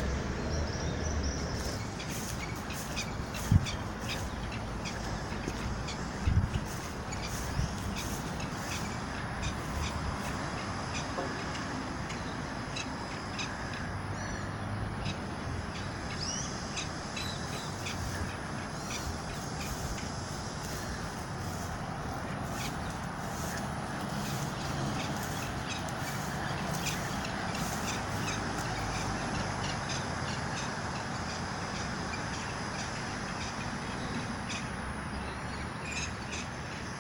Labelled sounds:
Peregrine Falcon (Falco peregrinus)
- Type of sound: song